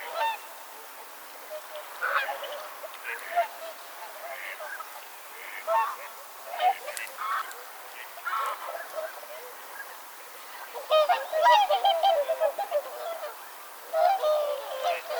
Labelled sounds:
Whooper Swan (Cygnus cygnus)